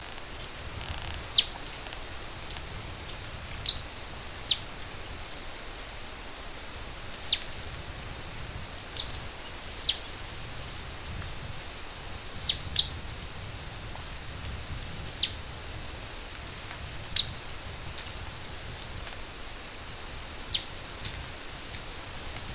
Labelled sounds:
Bay-chested Warbling Finch (Castanozoster thoracicus)
- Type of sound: ID certainty 90%. (Archiv. tape 328 side B track 21 seq. A)